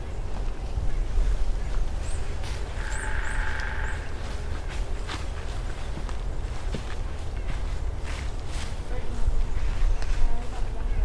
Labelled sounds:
Hairy Woodpecker (Leuconotopicus villosus)
- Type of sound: drumming
- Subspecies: villosus
- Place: Brinton Brook Sanctuary, Croton, New York, United States
- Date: 2016-12-10 09:30
- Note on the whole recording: Why this bird would drum regularly as if on territory in December is beyond me